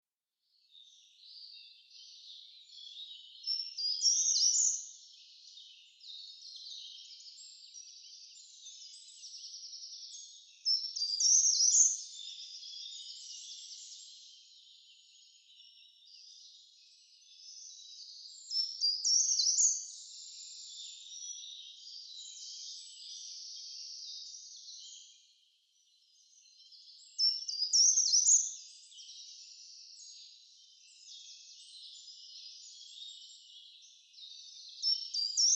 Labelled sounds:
Short-toed Treecreeper (Certhia brachydactyla)
- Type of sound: song
- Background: Winterkoning)
- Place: Makegembos, Munte, Oost-Vlaanderen, Belgium
- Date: 2007-05-05 08:00